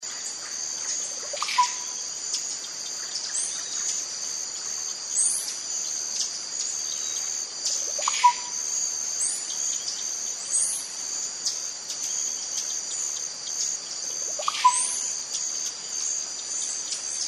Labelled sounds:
Russet-backed Oropendola (Psarocolius angustifrons)
- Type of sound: song
- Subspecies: angustifrons
- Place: Bosque Protector Colonso, Tena, Napo, Ecuador
- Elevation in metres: 800
- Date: 2011-11-01 17:45